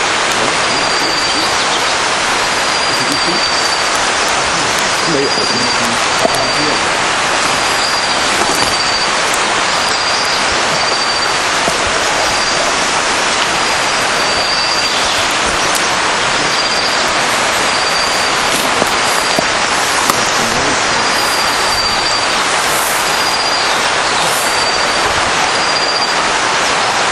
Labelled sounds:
Elliot's Pheasant (Syrmaticus ellioti)
- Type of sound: call